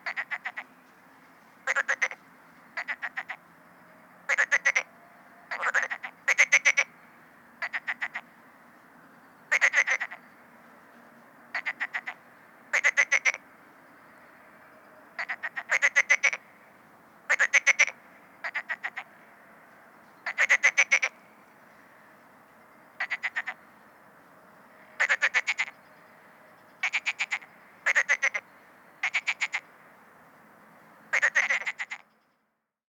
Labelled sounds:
Marsh Frog (Pelophylax ridibundus)
- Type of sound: advertisement call